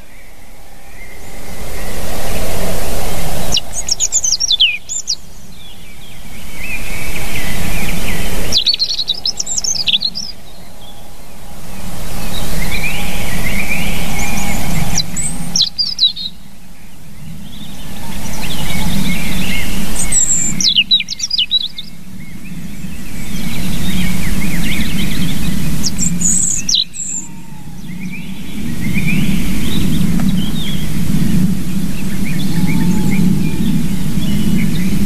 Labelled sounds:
European Robin (Erithacus rubecula)
- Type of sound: song